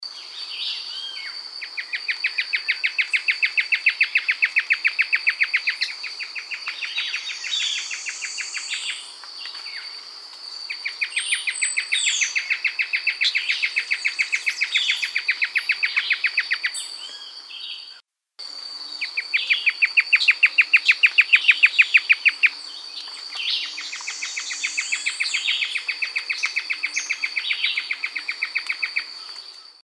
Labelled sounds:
Black-hooded Antwren (Formicivora erythronotos)
- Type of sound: song
- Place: 6km north of Perequê, RJ, Brazil
- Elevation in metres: 50
- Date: 2001-10-25 08:11
- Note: Overgrown banana plantation with emergents, near primary forest. In the first take the male sings first and the female second, in the background; in the second the female sings first, closer to the microphone. The male's song is longer